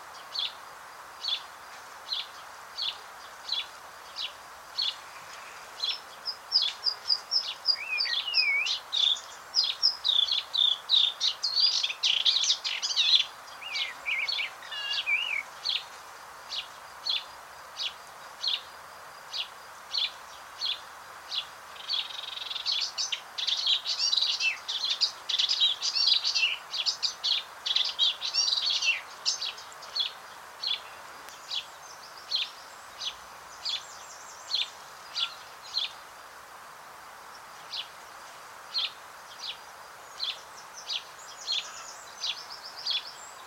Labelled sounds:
Melodious Warbler (Hippolais polyglotta)
- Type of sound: song